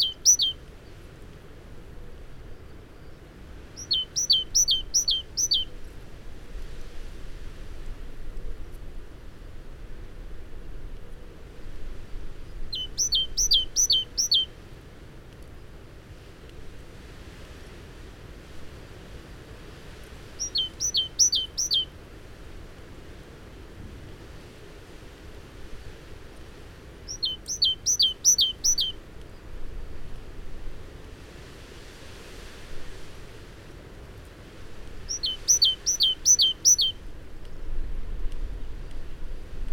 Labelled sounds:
Great Tit (Parus major)